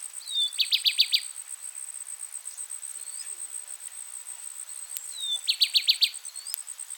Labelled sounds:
Cinnamon Bracken Warbler (Bradypterus cinnamomeus)
- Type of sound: song
- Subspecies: cinnamomeus
- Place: Castle Forest Lodge, Mount Kenya Forest, Kirinyaga County, Kenya
- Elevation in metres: 2100
- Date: 2024-02-08 16:40
- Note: Bird singing in low shrub in large glade in montane forest. Recording amplified and high pass filter applied to reduce river noise using Audacity